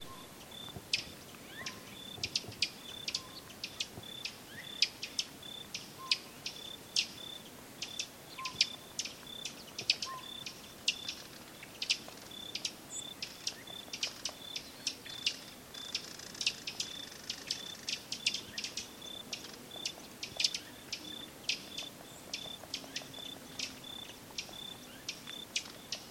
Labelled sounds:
Sooty Fox Sparrow (Passerella unalaschcensis)
- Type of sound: alarm call
- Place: Sunset Peak lower saddle, Los Angeles County, California, United States
- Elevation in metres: 1600
- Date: 2016-10-30 10:45
- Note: Alarm calls by sooty fox sparrows in response to playback of a northern pygmy owl recording. Recorded in montane chaparral on a west-facing slope near the edge of open forest with bigcone Douglas-fir, canyon and interior live oak, California bay, and incense cedar. Equipment: Sony PCM-M10 recorder and a Sennheiser MKE-400 microphone. Edits to the file: trimmed slightly